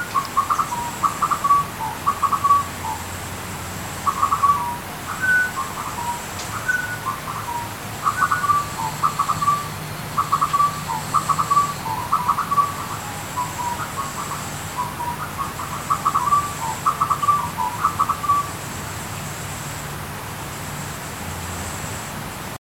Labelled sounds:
Song Wren (Cyphorhinus phaeocephalus)
- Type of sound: song